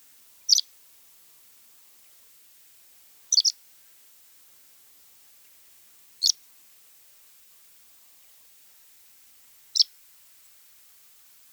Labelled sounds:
Horned Lark (Eremophila alpestris)